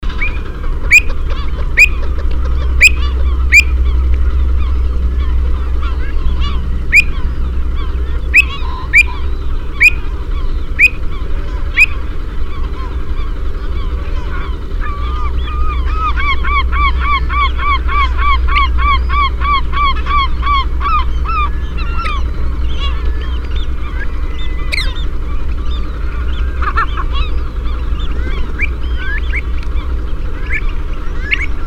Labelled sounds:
Pied Avocet (Recurvirostra avosetta)
- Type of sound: alarm call
- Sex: female, male
- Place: Suffolk Coastal District (near Gedgrave), Suffolk, England, United Kingdom
- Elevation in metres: 0
- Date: 2009-06-14 04:50
- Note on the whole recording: Avocet soundscape on Belpers Lagoon RSPB Havergate Island ... parabolic ... not fitered ... diesel pump rather prominent